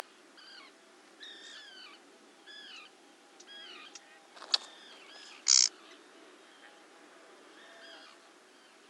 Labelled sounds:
Sedge Warbler (Acrocephalus schoenobaenus)
- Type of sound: call
- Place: Carne, Wexford, County Wexford, Ireland
- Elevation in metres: 0
- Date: 2022-07-15 07:30